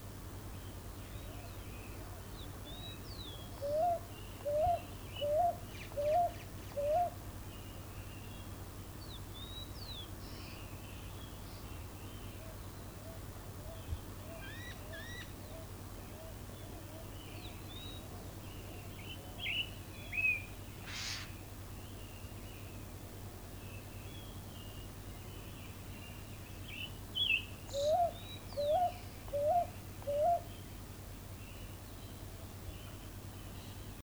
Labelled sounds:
Picui Ground Dove (Columbina picui)
- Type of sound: call